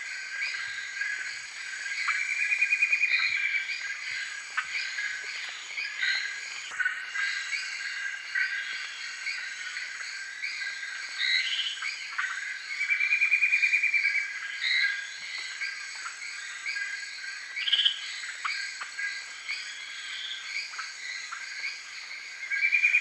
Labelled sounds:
Tapajos Fire-eye (Pyriglena similis)
- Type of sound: song
- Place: Rio Xixé, Reserva Biológica Nascentes da Serra do Cachimbo, Altamira, Pará, Brazil
- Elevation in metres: 435
- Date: 2005-12-14 17:30
- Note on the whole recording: DCB 520-12, natural and after play-back